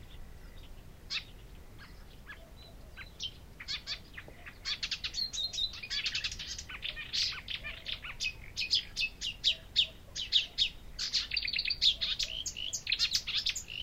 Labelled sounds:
Marsh Warbler (Acrocephalus palustris)
- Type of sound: song